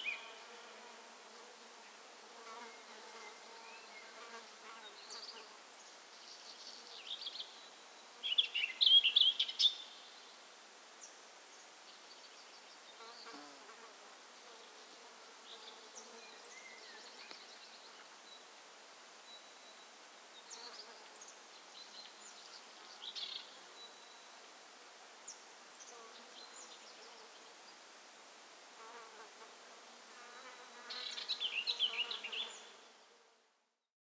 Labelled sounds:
Hume's Whitethroat (Curruca althaea)
- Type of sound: song